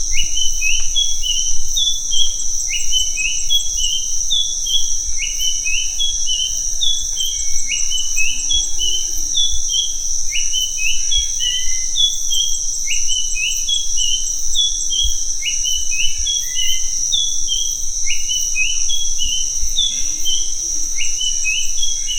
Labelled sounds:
Large-billed Gerygone (Gerygone magnirostris)
- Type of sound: dawn song
- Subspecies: rosseliana
- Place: Sabara Island, Milne Bay Province, Papua New Guinea
- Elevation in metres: 40
- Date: 2014-01-01 05:00
- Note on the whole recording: I followed this individual singing from before 0500hrs to after 0515hrs. Changes song but the two most common phrases heard are in this track. Good forest on Sabara, which is an uplifted coralline island